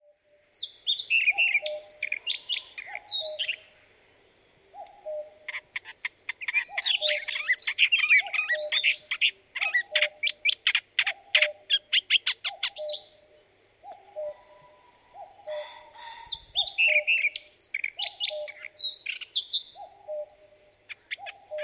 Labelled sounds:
Thick-billed Warbler (Arundinax aedon)
- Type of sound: song
- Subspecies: stegmanni
- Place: Muraviovka Park, Russian Federation
- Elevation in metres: 120
- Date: 2016-05-31 04:26